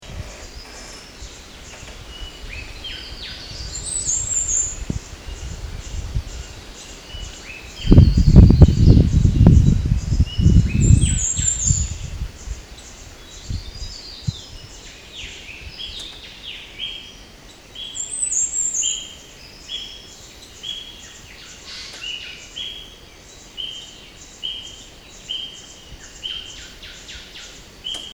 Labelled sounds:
Yellow-breasted Warbler (Phylloscopus montis)
- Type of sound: song
- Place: Botanical Gardens, Mount Kinabalu, Sabah, Borneo, Malaysia
- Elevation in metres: 1600
- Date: 2019-04-26 16:00